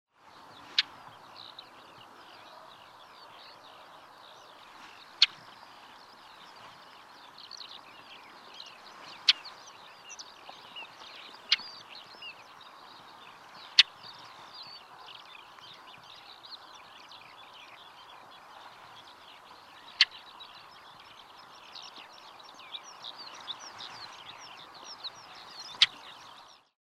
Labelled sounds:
Isabelline Wheatear (Oenanthe isabellina)
- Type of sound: call
- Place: Mountains near Chaka, Qinghai, China
- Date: 2019-07-09 12:00